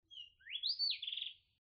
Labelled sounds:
Happy Wren (Pheugopedius felix)
- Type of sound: song
- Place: Ajijic, Chapala, Jalisco, Mexico
- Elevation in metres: 1800
- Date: 2016-08-11 11:00